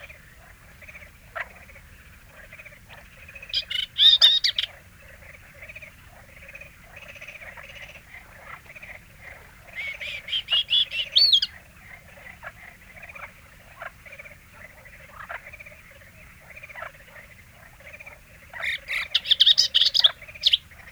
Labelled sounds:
Moustached Warbler (Acrocephalus melanopogon)
- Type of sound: song